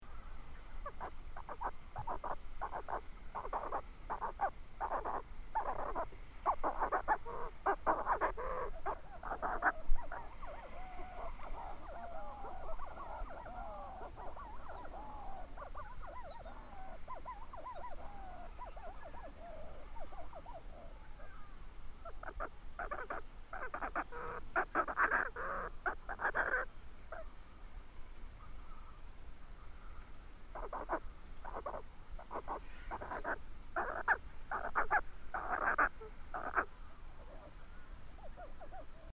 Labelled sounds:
Manx Shearwater (Puffinus puffinus)
- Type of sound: call
- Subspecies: puffinus
- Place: Aberdaron, Gwynedd, Wales, United Kingdom
- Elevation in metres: 20
- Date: 2022-07-08 01:00